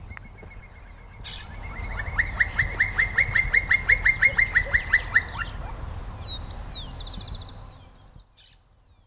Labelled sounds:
Campo Flicker (Colaptes campestris)
- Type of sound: song
- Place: Mina Clavero, Córdoba, Argentina
- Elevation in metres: 900
- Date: 2021-10-09 07:30
- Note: Campo la Gloria a 3km al O del Arroyo los Sauces (SO Mina Clavero)